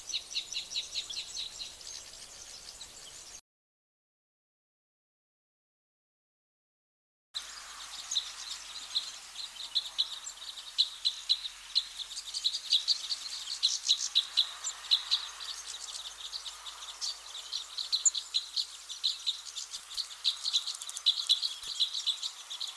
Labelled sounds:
Red Crossbill (Loxia curvirostra)